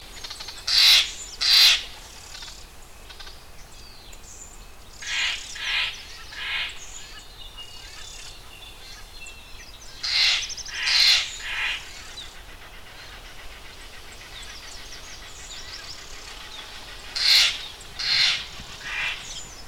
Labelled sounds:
Steller's Jay (Cyanocitta stelleri)
- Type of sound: call
- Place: Cerro San Felipe (La Cumbre), Oaxaca, Mexico
- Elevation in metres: 2600
- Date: 2001-03-11 07:00
- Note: ID certainty 100%. (Archiv. tape 121 side A track 17 seq. A)